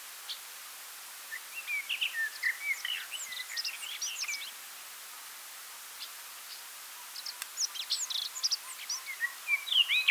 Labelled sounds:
Common Rock Thrush (Monticola saxatilis)
- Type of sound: song